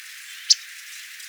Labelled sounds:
Audubon's Warbler (Setophaga auduboni)
- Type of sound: call
- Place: Hereford, Cochise County, Arizona, United States
- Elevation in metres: 1500
- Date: 2020-01-20 10:30